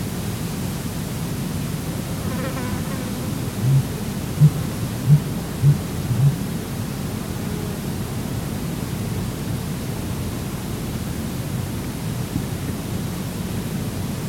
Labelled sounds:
Sooty Grouse (Dendragapus fuliginosus)
- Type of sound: song